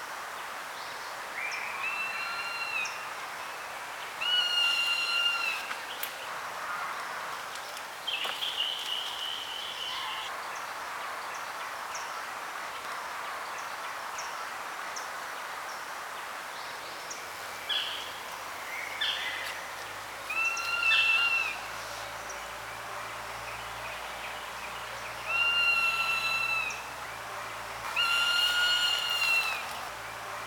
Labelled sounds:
Black Sparrowhawk (Accipiter melanoleucus)
- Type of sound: call